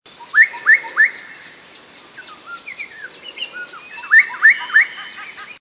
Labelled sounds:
Doherty's Bushshrike (Telophorus dohertyi)
- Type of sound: song
- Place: Mubwindi trail, Ruhija, Bwindi Impenetrable Forest, Uganda
- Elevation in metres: 2200
- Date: 2012-09-08 08:30
- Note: Same bird as XC113426